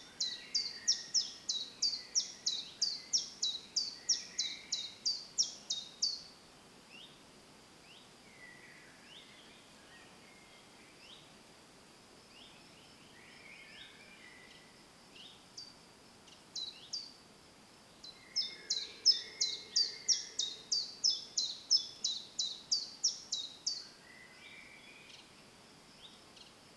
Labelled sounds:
Common Chiffchaff (Phylloscopus collybita)